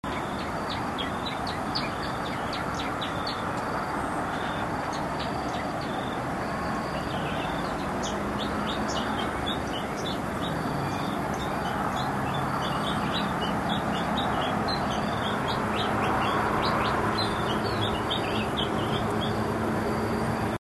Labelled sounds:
Common Tailorbird (Orthotomus sutorius)
- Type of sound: call
- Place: Gedawang, Kota Semarang, Jawa Tengah, Indonesia
- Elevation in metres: 280
- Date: 2017-03-09 10:30